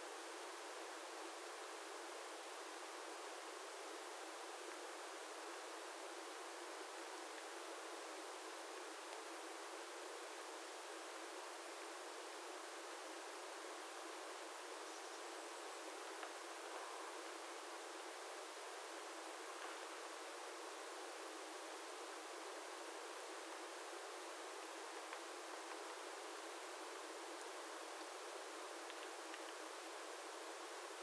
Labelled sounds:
Eurasian Jay (Garrulus glandarius)